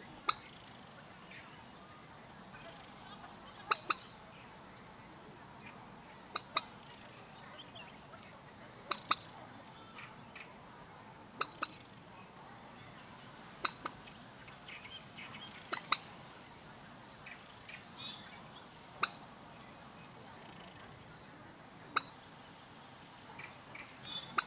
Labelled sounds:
Common Moorhen (Gallinula chloropus)
- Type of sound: call